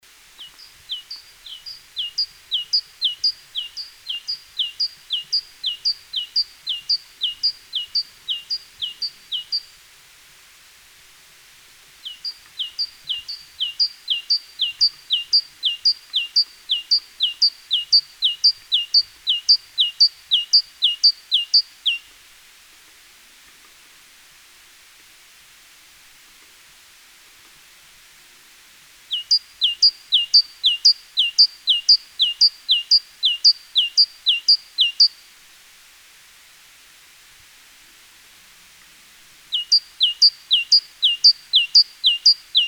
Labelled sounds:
Great Tit (Parus major)
- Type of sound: song
- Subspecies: major
- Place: Parczew, Parczew County, Lublin Voivodeship, Poland
- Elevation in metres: 160
- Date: 2013-03-30 15:20